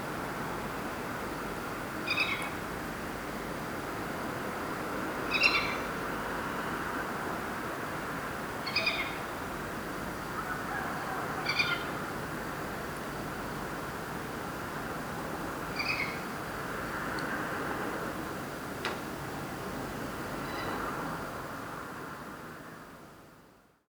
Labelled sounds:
Little Owl (Athene noctua)
- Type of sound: call